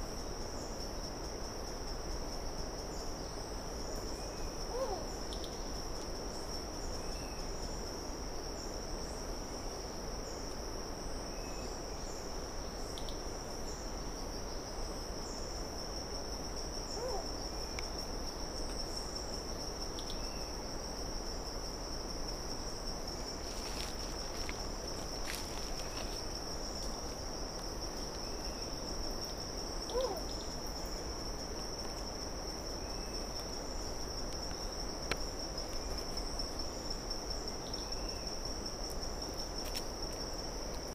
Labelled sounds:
Black-and-white Owl (Strix nigrolineata)
- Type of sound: call